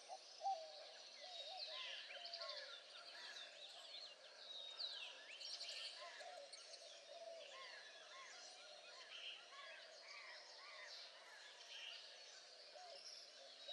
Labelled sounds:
Tropical Kingbird (Tyrannus melancholicus)
- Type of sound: call